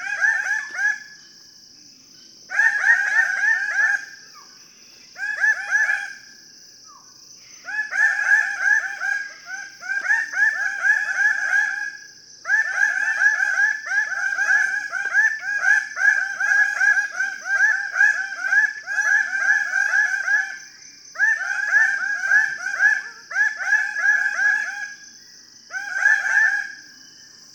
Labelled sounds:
Red Bird-of-paradise (Paradisaea rubra)
- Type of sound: song